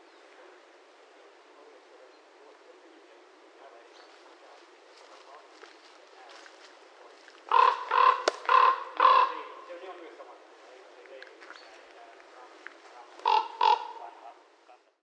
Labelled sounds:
Northern Raven (Corvus corax)
- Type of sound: call